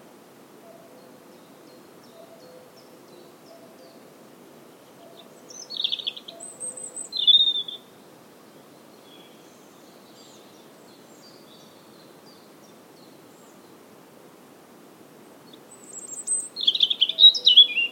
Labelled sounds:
European Robin (Erithacus rubecula)
- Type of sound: song